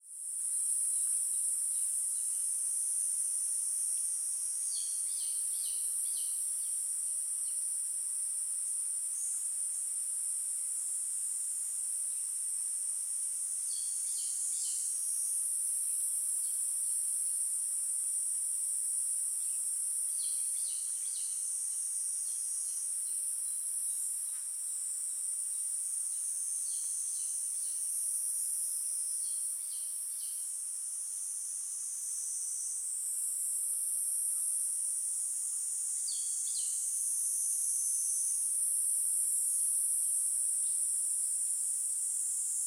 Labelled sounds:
Andaman Serpent Eagle (Spilornis elgini)
- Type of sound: song
- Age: adult
- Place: Manipur Parvat National Park (aka Mt Harriet) - along road to summit, India
- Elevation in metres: 360
- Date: 2022-12-13 09:00